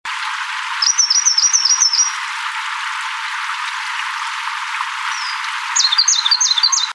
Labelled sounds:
Grey-cheeked Warbler (Phylloscopus poliogenys)
- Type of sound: song
- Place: Ngoc Linh Nature Reserve, Đắk Glei District, Kon Tum, Vietnam
- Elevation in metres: 1900
- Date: 2023-03-10 16:00